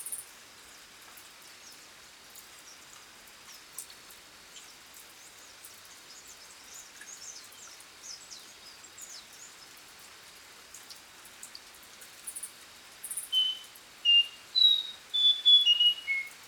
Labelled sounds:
Lesser Ground Robin (Amalocichla incerta)